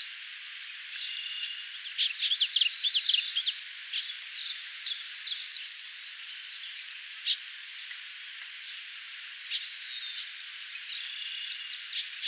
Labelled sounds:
Common Yellowthroat (Geothlypis trichas)
- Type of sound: song